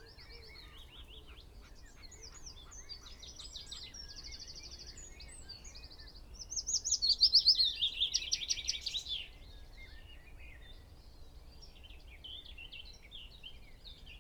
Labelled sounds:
Willow Warbler (Phylloscopus trochilus)
- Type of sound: song